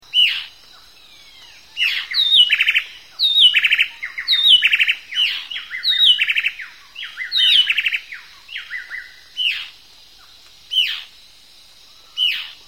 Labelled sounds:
Moustached Wren (Pheugopedius genibarbis)
- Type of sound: vocalizations
- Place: Sajta, Cochabamba, Bolivia
- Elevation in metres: 250
- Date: 1994-11-30 7:30